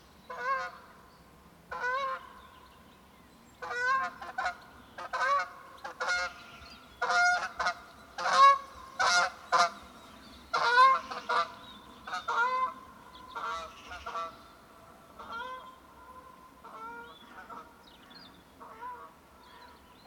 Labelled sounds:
Canada Goose (Branta canadensis)
- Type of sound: flight call
- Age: adult
- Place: Great Britain (near Mapperley), Derbyshire, England, United Kingdom
- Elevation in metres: 80
- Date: 2019-11-16 11:00
- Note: Recorded on Sennheiser MKE600 and Tascam DR100 MkIII Low cut filtered during recording - no post processing